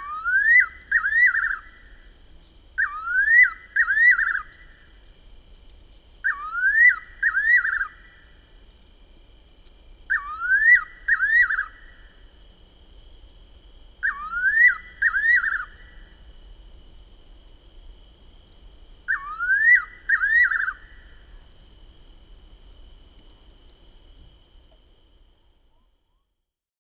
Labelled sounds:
Fiery-necked Nightjar (Caprimulgus pectoralis)
- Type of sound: song